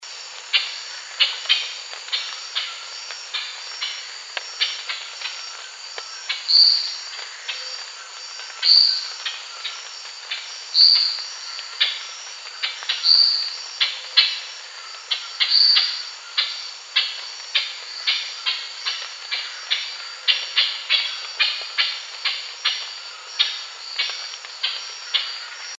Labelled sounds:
Dark-winged Trumpeter (Psophia viridis)
- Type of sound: call
- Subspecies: dextralis
- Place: Cristalino Jungle Lodge, MT, Brazil
- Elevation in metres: 240
- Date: 2006-02-16 19:00
- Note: Call (alarm call?) from a single individual, apparently alone